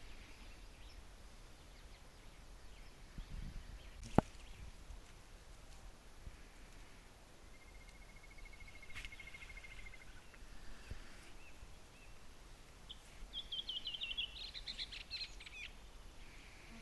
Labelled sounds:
Eurasian Whimbrel (Numenius phaeopus)